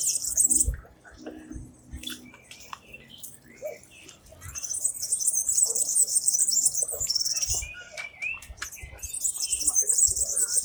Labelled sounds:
European Serin (Serinus serinus)
- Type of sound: song